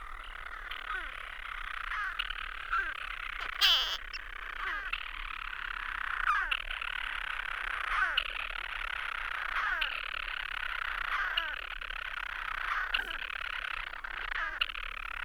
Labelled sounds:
European Storm Petrel (Hydrobates pelagicus)
- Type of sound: song